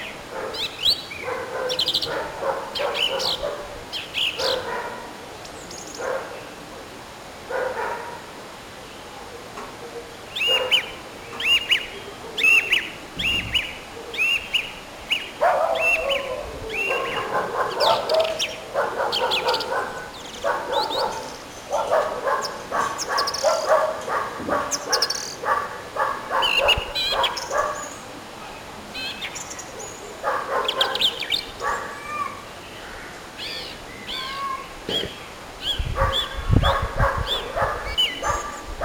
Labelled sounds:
Song Thrush (Turdus philomelos)
- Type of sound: song